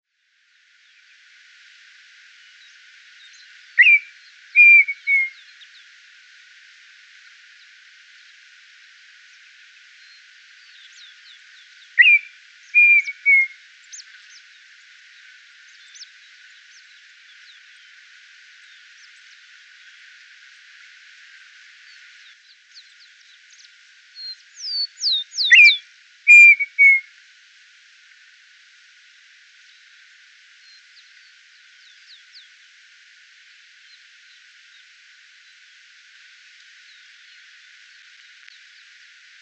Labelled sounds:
Red-winged Tinamou (Rhynchotus rufescens)
- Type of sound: song
- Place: Argentina Estancia Las Cruces, Gualeguaychu, Entre Rios, Argentina
- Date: 2003-12-06 09:00